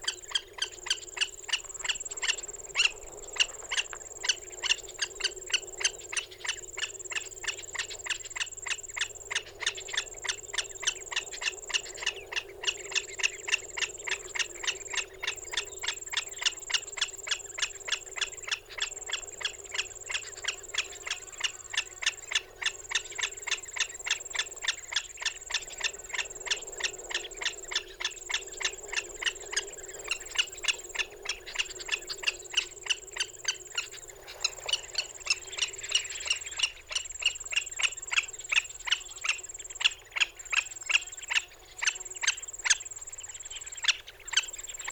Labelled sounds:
Willet (Tringa semipalmata)
- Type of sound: alarm call